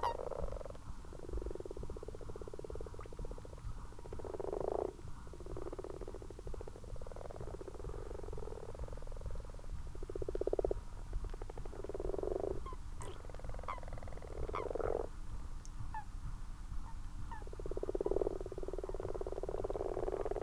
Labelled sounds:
Common Frog (Rana temporaria)
- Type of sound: advertisement call